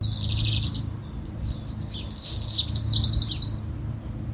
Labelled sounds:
Black Redstart (Phoenicurus ochruros)
- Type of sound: song
- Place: Osijek, Općina Osijek, Osječko-baranjska županija, Croatia
- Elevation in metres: 80
- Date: 2021-04-01 16:30